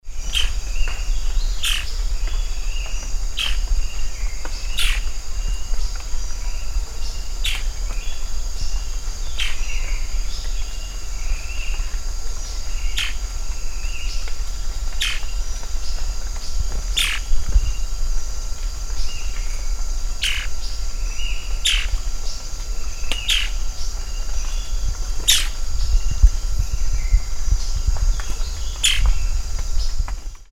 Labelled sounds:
Southern Chestnut-tailed Antbird (Sciaphylax hemimelaena)
- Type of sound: call
- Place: ARCC, Madre de Dios, Peru
- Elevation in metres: 200
- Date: 2011-04-12 6:05